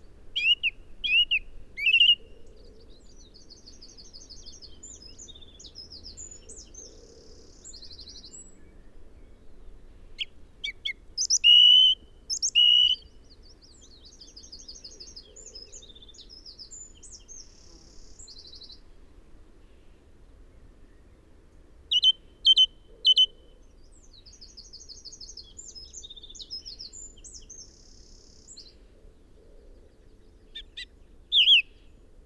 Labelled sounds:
Song Thrush (Turdus philomelos)
- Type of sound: song